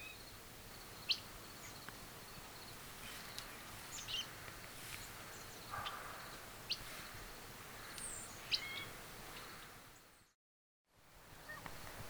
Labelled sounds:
Willow Flycatcher (Empidonax traillii)